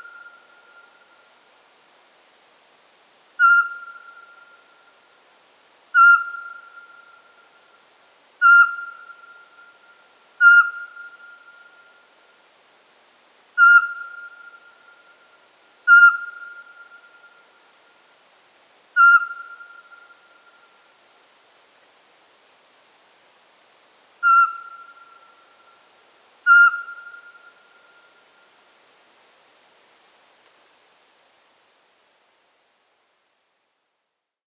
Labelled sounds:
Eurasian Pygmy Owl (Glaucidium passerinum)
- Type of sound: song